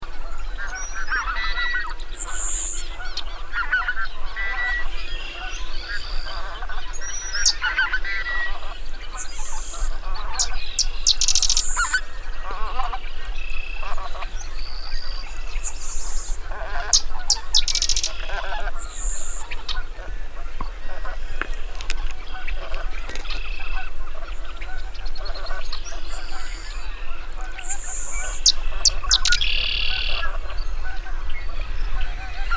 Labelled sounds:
Greater White-fronted Goose (Anser albifrons)
- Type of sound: call
- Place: 3 km south of Fishing Lake, SK, Canada
- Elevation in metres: 550
- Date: 2013-05-19 07:04